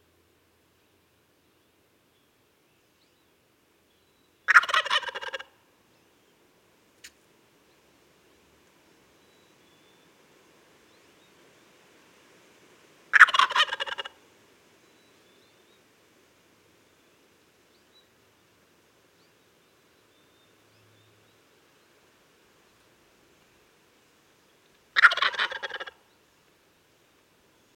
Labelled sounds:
Wild Turkey (Meleagris gallopavo)
- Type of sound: song